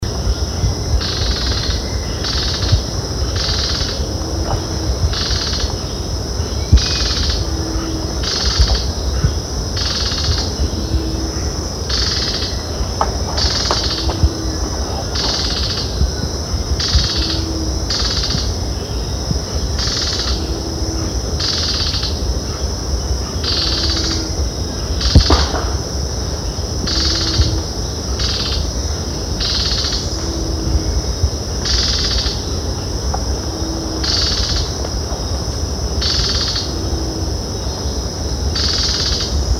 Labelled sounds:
White-breasted Wood Wren (Henicorhina leucosticta)
- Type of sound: alarm
- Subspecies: hauxwelli
- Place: Morona-Santiago: e-slope Cord. de Cutucú: Uuntsuants, Ecuador
- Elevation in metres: 1025
- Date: 2002-01-25